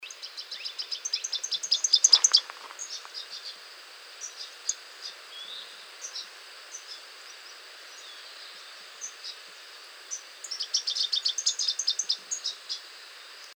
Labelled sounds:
Rufous-capped Warbler (Basileuterus rufifrons)
- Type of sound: call
- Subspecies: caudatus
- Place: Road to Santa Rosa at km 243 on Hwy 16, Sonora, Mexico
- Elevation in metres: 900
- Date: 2013-08-17 07:37